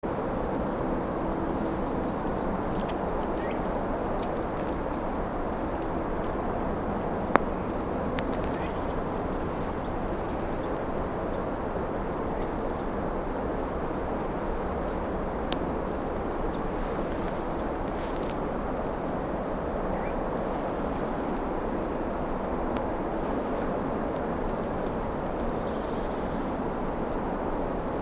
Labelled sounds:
Eurasian Nuthatch (Sitta europaea)
- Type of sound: call
- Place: Cheboksary, gorod Cheboksary, Chuvashia, Russian Federation
- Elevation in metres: 150
- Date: 2014-01-10 13:30